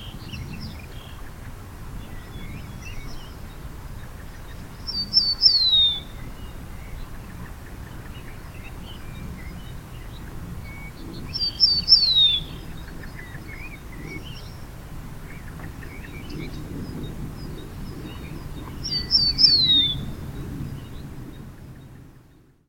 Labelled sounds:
Cretzschmar's Bunting (Emberiza caesia)
- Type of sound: song